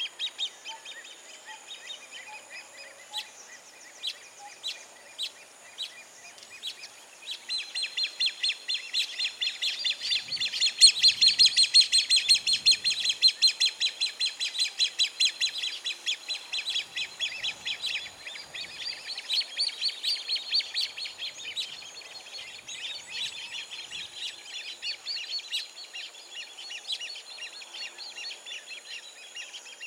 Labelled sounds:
African Pied Hornbill (Lophoceros fasciatus)
- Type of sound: song